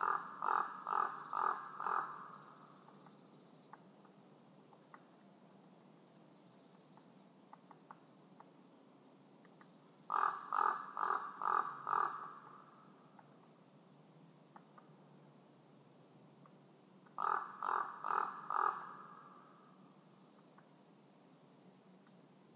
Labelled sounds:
Northern Raven (Corvus corax)
- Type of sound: call